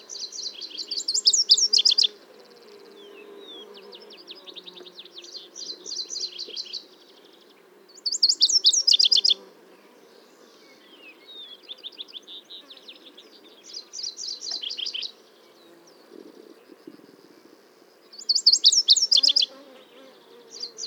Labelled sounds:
Lazuli Bunting (Passerina amoena)
- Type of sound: song